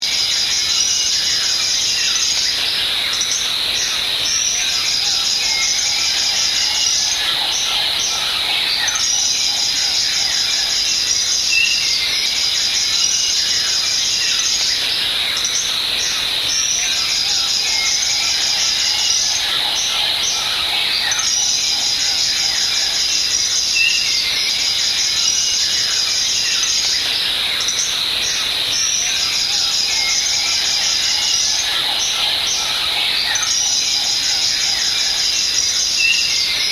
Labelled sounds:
Chapin's Apalis (Apalis chapini)
- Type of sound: song
- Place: Nyumbanitu, Udzungwa Mts, Iringa Region, Tanzania
- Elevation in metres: 1660
- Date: 2002-12-13 05:49